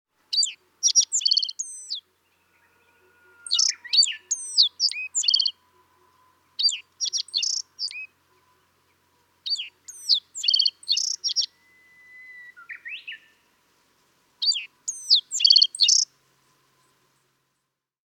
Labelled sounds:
Black-faced Bunting (Emberiza spodocephala)